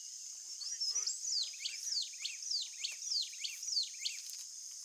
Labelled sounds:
Canebrake Wren (Cantorchilus zeledoni)
- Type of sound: song
- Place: Refugio Bartola, El Castillo, Departamento de Río San Juan, Nicaragua
- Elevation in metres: 70
- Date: 2017-03-11 06:40
- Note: "Canebrake Wren". Habitat was marshy reeds ("cane") along edge of river. Recording unmodified